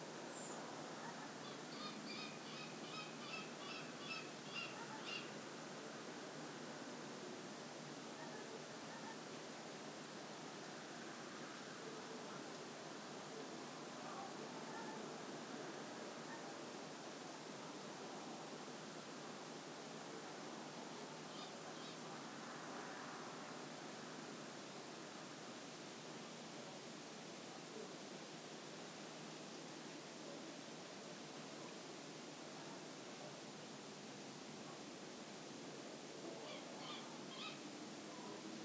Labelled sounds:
Tawny Owl (Strix aluco)
- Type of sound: call
- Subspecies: sylvatica
- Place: Knott End-on-Sea, Fylde, Lancashire, England, United Kingdom
- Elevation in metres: 0
- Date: 2016-10-03 22:05